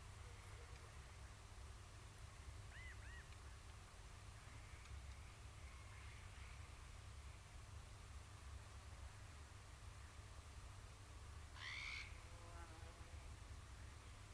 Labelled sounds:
Iberian Magpie (Cyanopica cooki)